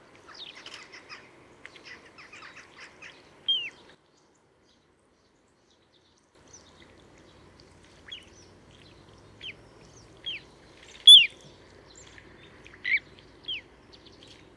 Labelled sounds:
Little Ringed Plover (Charadrius dubius)
- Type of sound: alarm call, call, flight call, various calls
- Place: Saint-Laurent-d'Aigouze, Gard, Occitanie, France
- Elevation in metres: 0
- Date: 2017-07-30 06:30